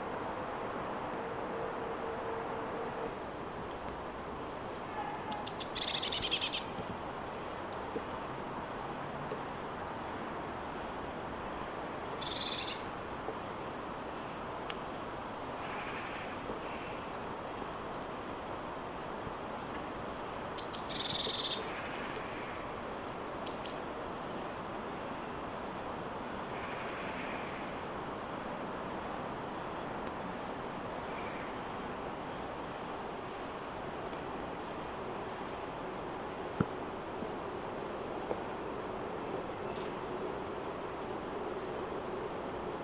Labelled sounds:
Eurasian Blue Tit (Cyanistes caeruleus)
- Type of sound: call